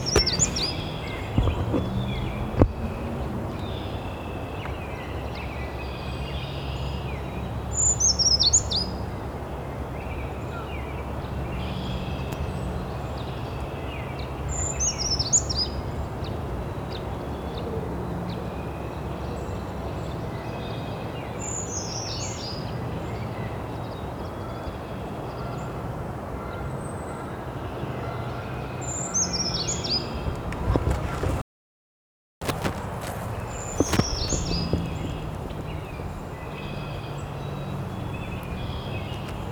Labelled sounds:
Brown Creeper (Certhia americana)
- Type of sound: call, dawn song, song
- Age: adult
- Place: Pioneer Park, Wells Township (near Gladstone), Delta County, Michigan, United States
- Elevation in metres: 190
- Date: 2024-04-08 08:00
- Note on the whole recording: Two consecutive recordings combined, separated by 1 sec. silence. Another silent period where 11 sec. cut when I got out of the car to continue recording. Single Brown Creeper seen, initially about 3 meters from car, spiraling its way up a large pine tree trunk. When it was on other side of trunk, volume is lower. It moved from one tree to another, choosing higher elevations, usually above 4 meters. 42 degrees, several hours before solar eclipse